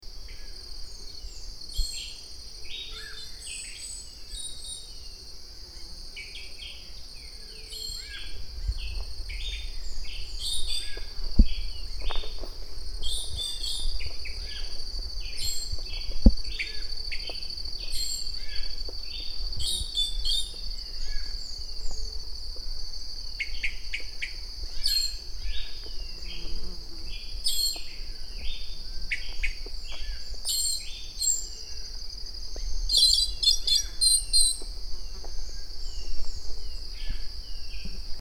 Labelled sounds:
Blacksmith Thrush (Turdus subalaris)
- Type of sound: song
- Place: Forestal Belga (Cruce Caballero), San Pedro, Misiones, Argentina
- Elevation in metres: 420
- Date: 2019-10-24 10:00
- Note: BLL539-13 "AVES ARGENTINAS/AOP Inventario Fauna"